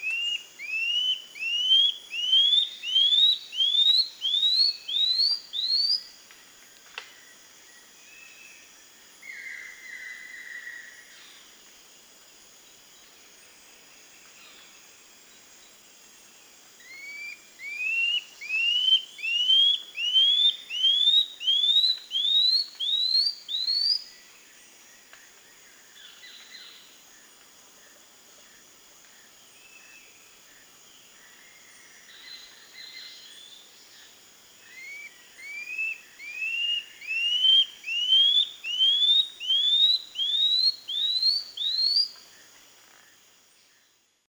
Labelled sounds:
Common Scale-backed Antbird (Willisornis poecilinotus)
- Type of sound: song